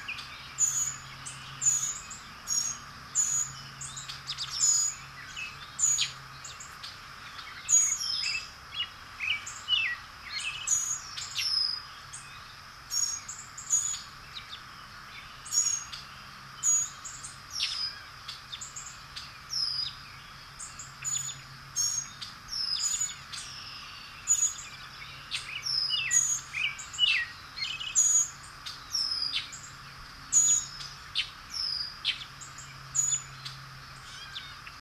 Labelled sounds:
Northern Mockingbird (Mimus polyglottos)